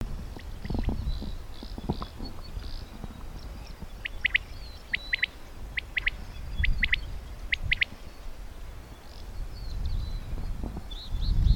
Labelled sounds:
Common Quail (Coturnix coturnix)
- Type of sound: call
- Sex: male, uncertain
- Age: adult
- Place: Helderfontein grassland, near Rusfontein dam, Free State, South Africa
- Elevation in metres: 1400
- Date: 2022-02-26 09:00